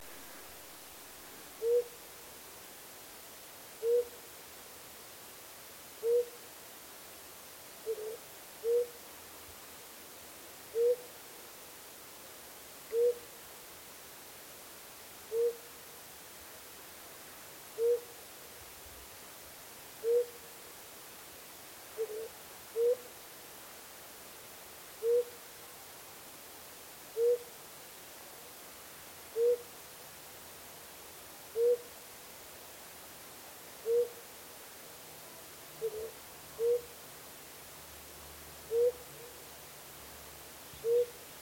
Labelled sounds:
Flammulated Owl (Psiloscops flammeolus)
- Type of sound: call
- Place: Buckhorn Campground, San Gabriel Mountains, Los Angeles County, California, United States
- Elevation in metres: 2000
- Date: 2014-05-08 21:26
- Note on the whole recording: Natural vocalizations by a male flammulated owl in an area with white fir, Jeffrey pine, sugar pine, incense cedar, and white alders. The bird was about 20 meters up a Jeffrey pine. Recorded with an Olympus LS-10S equipped with a Sennheiser ME67 microphone. Modifications to the file: none